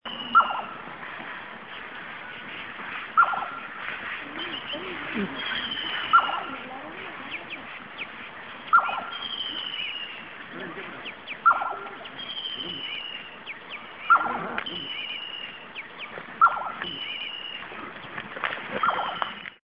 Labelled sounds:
Jerdon's Nightjar (Caprimulgus atripennis)
- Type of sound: call
- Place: Salim Ali Bird Sanctuary, Thattakkad, Ernakulam, India
- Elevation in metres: 50
- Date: 2010-02-28 18:30